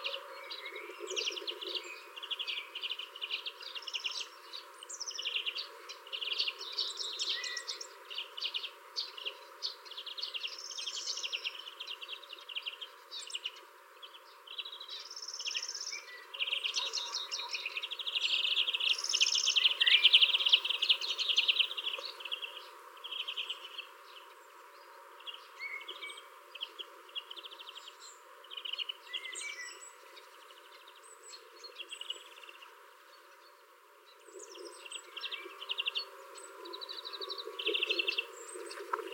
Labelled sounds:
European Greenfinch (Chloris chloris)